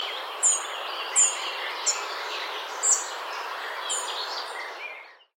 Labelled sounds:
Spotted Flycatcher (Muscicapa striata)
- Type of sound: call
- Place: Chablais de Cudrefin, VD, Switzerland
- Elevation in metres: 420
- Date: 2016-05-06 07:20